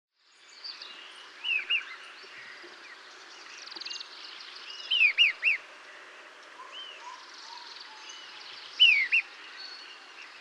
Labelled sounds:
Chilean Elaenia (Elaenia chilensis)
- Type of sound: song
- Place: PN Puyehue-Aguas Calientes, X Región, Chile
- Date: 2018-12-03 06:30